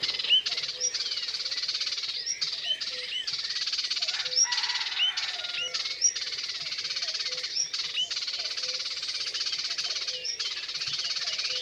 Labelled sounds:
Melodious Warbler (Hippolais polyglotta)
- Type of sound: Fast rattle, alarm call, with "icterine-type" notes
- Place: Saint-Nom-la-Bretèche, Yvelines, Île-de-France, France
- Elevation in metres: 120
- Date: 2020-05-10 06:30